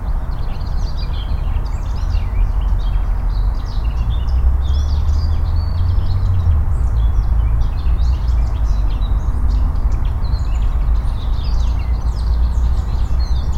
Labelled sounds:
Eurasian Blackcap (Sylvia atricapilla)
- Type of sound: subsong